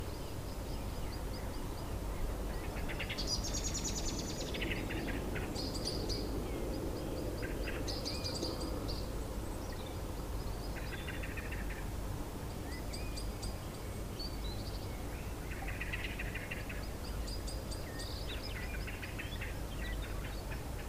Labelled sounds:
Common Blackbird (Turdus merula)
- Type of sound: call
- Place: Roosendaal, Roosendaal, Noord-Brabant, Netherlands
- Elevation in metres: 10
- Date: 2020-04-18 21:08